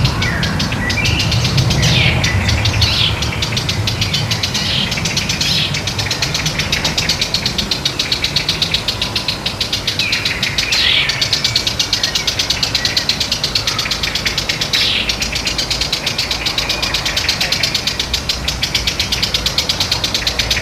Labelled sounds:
Eurasian Blackcap (Sylvia atricapilla)
- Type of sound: alarm call